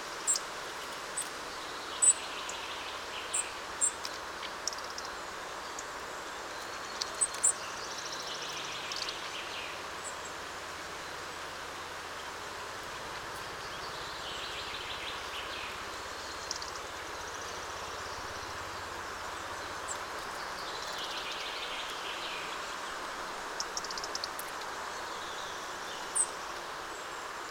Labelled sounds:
European Robin (Erithacus rubecula)